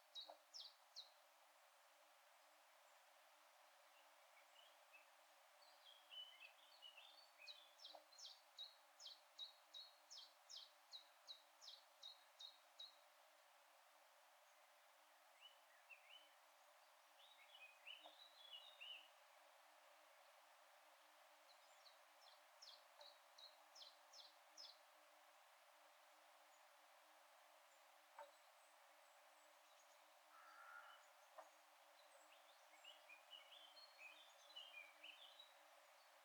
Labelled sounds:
Common Chiffchaff (Phylloscopus collybita)